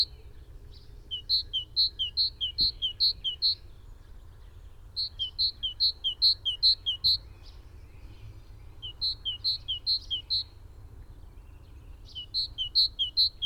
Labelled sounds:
Great Tit (Parus major)
- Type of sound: call
- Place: Ryedale District (near West Lutton), North Yorkshire, England, United Kingdom
- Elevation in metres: 110
- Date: 2018-02-18 07:55